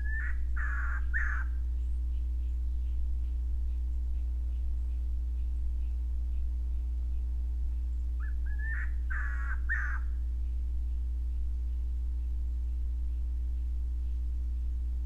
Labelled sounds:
Chestnut-crowned Antpitta (Grallaria ruficapilla)